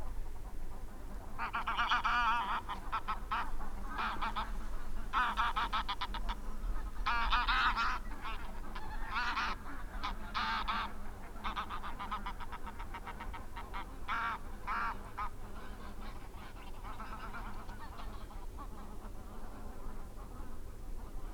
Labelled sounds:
Greylag Goose (Anser anser)
- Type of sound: call